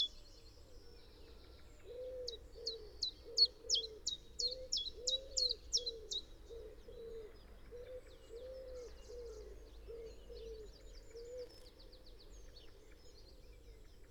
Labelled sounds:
Common Chiffchaff (Phylloscopus collybita)
- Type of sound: song
- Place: Ryedale District (near Helperthorpe), North Yorkshire, England, United Kingdom
- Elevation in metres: 80
- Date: 2016-07-15 05:49
- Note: Chiffchaff song ... not filtered ... parabolic ... recorded close to nest ... background noise